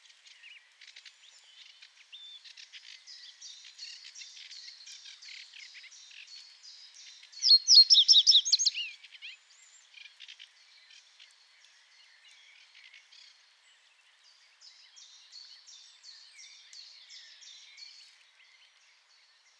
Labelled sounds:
Common Reed Bunting (Emberiza schoeniclus)
- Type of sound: song